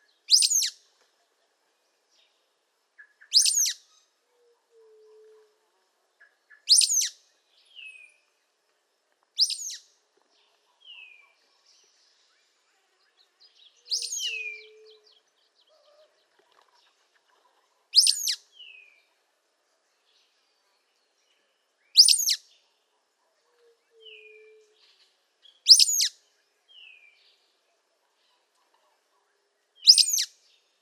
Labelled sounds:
Sulphur-bellied Flycatcher (Myiodynastes luteiventris)
- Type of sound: call